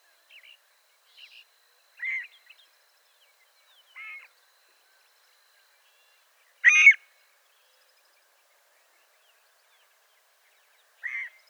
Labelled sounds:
Scaled Quail (Callipepla squamata)